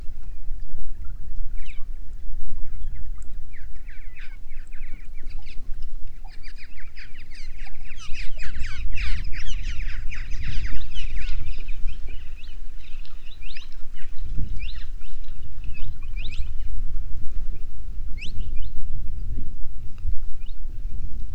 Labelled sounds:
Mongolian Finch (Bucanetes mongolicus)
- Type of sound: call, flight call
- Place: Lamaiin Hiid, Saixan-Ovoo, Dundgovi, Mongolia
- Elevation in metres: 1300
- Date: 2023-05-27 06:59